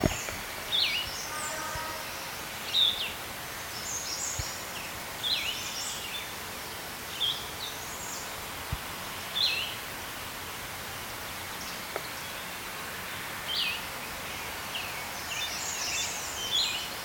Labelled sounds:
Yellow-throated Vireo (Vireo flavifrons)
- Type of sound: song
- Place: Hawk Rise Sanctuary (near Linden), Union County, New Jersey, United States
- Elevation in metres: 0
- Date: 2020-05-16 07:00